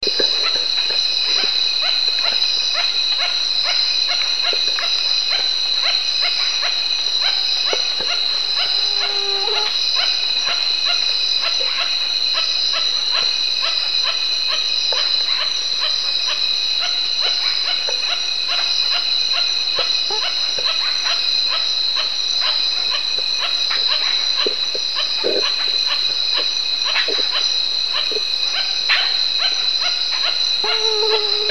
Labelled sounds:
Barred Owlet-nightjar (Aegotheles bennettii)
- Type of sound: song
- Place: Waam, Wasur NP, Indonesia
- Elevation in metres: 11
- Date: 2019-08-27 02:39